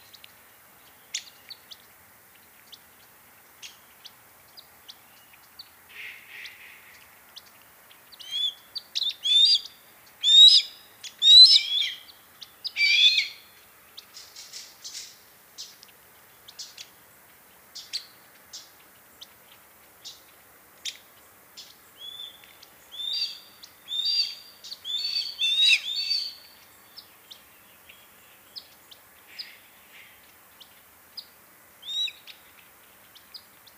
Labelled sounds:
Harris's Hawk (Parabuteo unicinctus)
- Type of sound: call